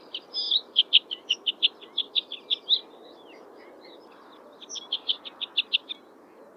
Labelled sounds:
Montagu's Harrier (Circus pygargus)
- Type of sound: call
- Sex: female, male
- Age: adult
- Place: Arrondissement des Sables-d'Olonne (near La Barre-de-Monts), Vendée, Pays de la Loire, France
- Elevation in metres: 0
- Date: 2023-04-25 09:11